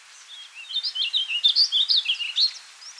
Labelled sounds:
Warbling Vireo (Vireo gilvus)
- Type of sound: song
- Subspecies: gilvus
- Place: Boulder, Boulder County, Colorado, United States
- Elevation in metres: 1600
- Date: 2015-05-30 08:14